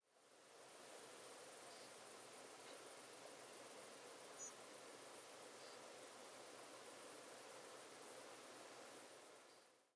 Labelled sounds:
Spotted Flycatcher (Muscicapa striata)
- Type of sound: nocturnal flight call
- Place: Landsort, Nynäshamn Municipality, Stockholms län, Sweden
- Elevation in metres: 10
- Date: 2022-08-09 02:30